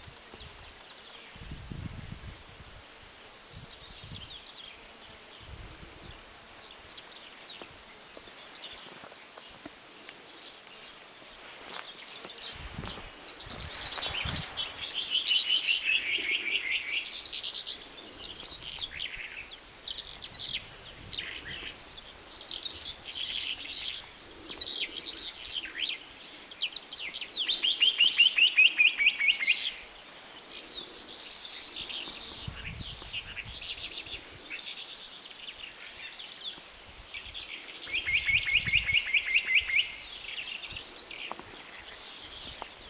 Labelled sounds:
Eastern Rock Nuthatch (Sitta tephronota)
- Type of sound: song